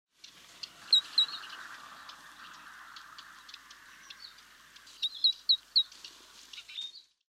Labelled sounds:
Tibetan Rosefinch (Carpodacus roborowskii)
- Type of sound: call
- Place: Er La pass, Qinghai, China
- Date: 2019-07-11 11:00